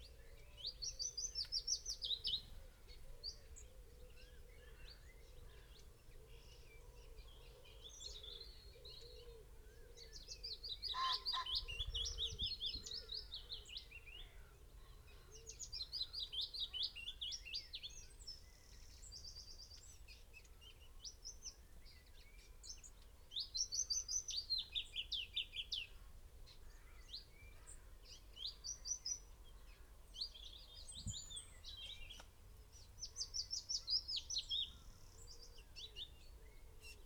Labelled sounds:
Willow Warbler (Phylloscopus trochilus)